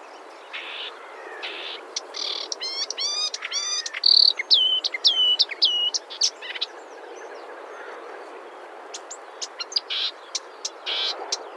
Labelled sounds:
Marsh Warbler (Acrocephalus palustris)
- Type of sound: song